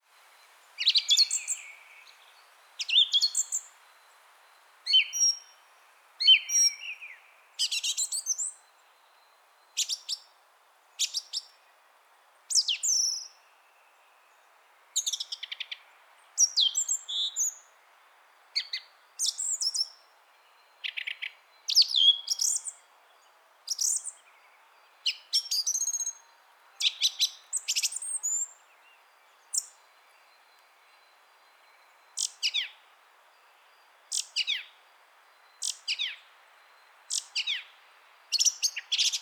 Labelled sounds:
Song Thrush (Turdus philomelos)
- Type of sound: song
- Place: Groß-Gerau (near Mörfelden-Walldorf), Darmstadt, Hessen, Germany
- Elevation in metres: 100
- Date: 2021-03-12 09:00